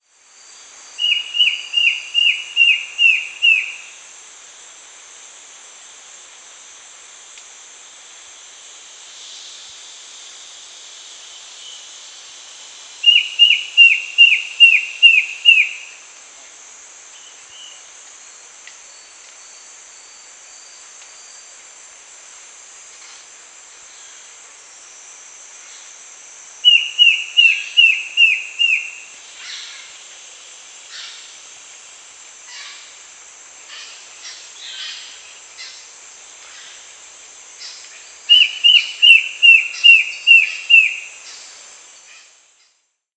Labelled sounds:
Black-headed Antbird (Percnostola rufifrons)
- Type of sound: song
- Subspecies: subcristata
- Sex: male
- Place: Presidente Figueiredo, Cachoeira da Onca RPPN, Amazonas, Brazil
- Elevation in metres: 110
- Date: 2019-03-28 09:35
- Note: The bird kept close to forest floor. Terra firme